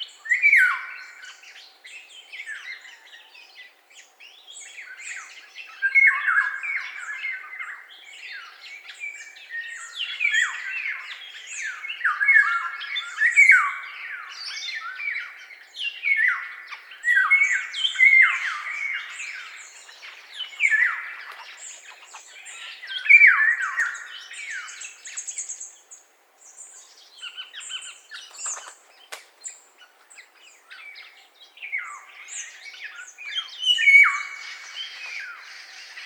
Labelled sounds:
Eurasian Golden Oriole (Oriolus oriolus)